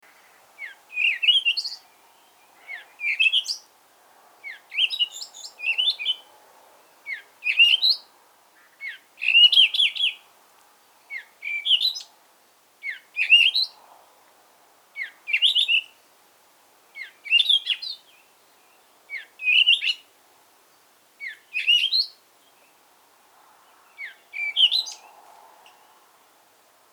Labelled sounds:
Cape Robin-Chat (Cossypha caffra)
- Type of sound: song
- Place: Greater Hermanus, Overberg District Municipality, Western Cape, South Africa
- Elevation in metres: 190
- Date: 2018-07-29 18:27
- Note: A Cape Robin-Chat gets in the last word at Grootbos. The last song in this cut is the last song it gave, period. This was its final song bout of the evening